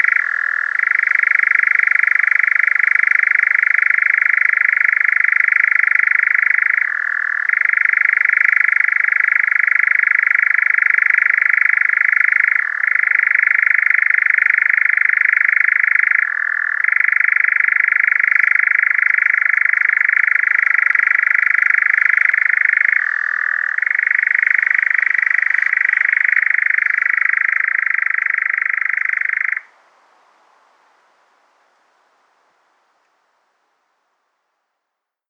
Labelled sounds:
European Nightjar (Caprimulgus europaeus)
- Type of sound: song